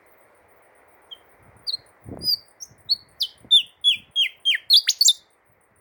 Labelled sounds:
Noisy Scrubbird (Atrichornis clamosus)
- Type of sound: song
- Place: Cheynes, City of Albany, Western Australia, Australia
- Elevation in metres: 20
- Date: 2021-12-09 14:30
- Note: High-pass filter run in Audacity to remove some background noise. All other NSB recordings from this date from the same recordist involve the same individual